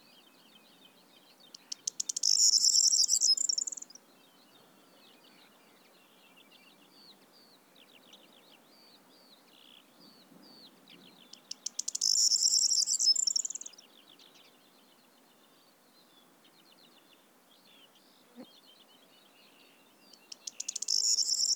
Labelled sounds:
Corn Bunting (Emberiza calandra)
- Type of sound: song
- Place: Bessaparski Hills, Pazardzhik, Bulgaria
- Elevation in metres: 380
- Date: 2022-05-07 10:10